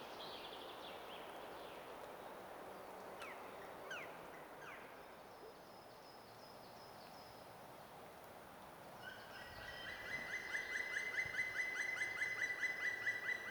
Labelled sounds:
Black Woodpecker (Dryocopus martius)